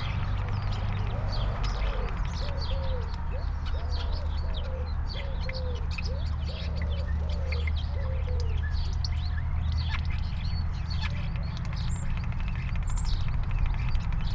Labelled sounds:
Common Starling (Sturnus vulgaris)